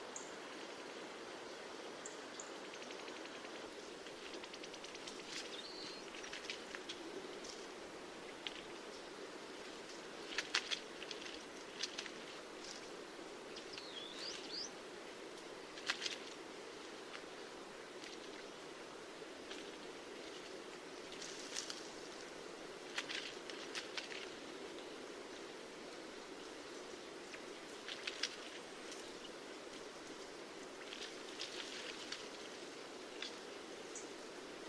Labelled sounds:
Hazel Grouse (Tetrastes bonasia)
- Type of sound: call